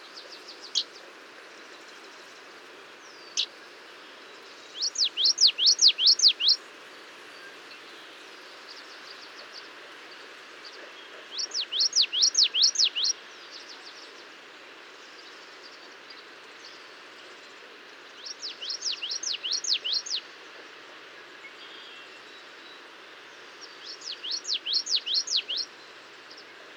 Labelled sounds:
Common Yellowthroat (Geothlypis trichas)
- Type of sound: song